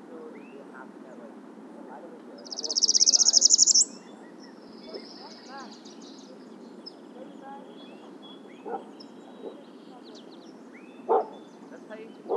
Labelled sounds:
Northern Parula (Setophaga americana)
- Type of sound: song